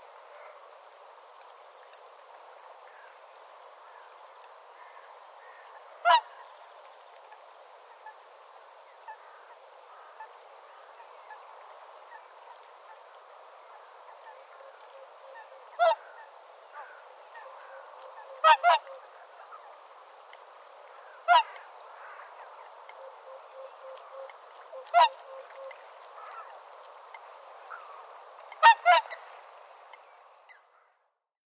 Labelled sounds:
Whooper Swan (Cygnus cygnus)
- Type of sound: call